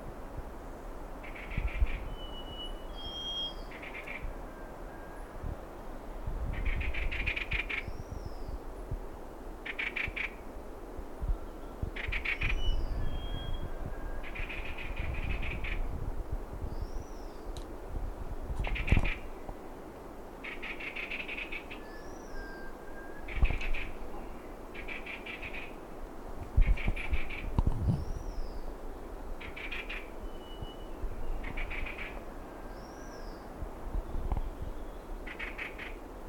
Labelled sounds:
Chestnut-breasted Wren (Cyphorhinus thoracicus)